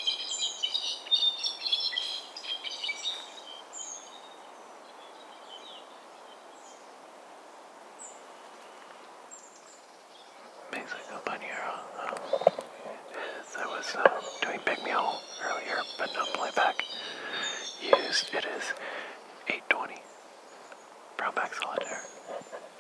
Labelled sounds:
Brown-backed Solitaire (Myadestes occidentalis)
- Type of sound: song